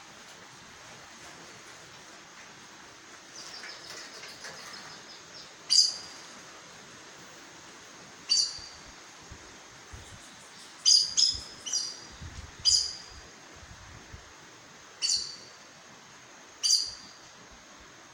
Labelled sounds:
Collared Aracari (Pteroglossus torquatus)
- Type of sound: song